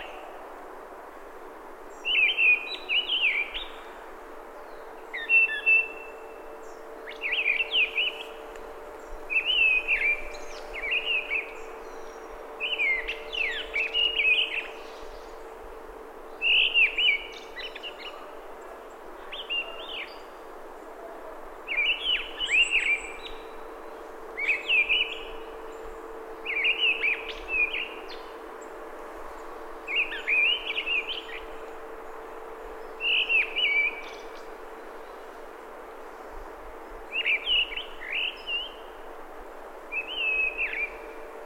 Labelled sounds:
Mistle Thrush (Turdus viscivorus)
- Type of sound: song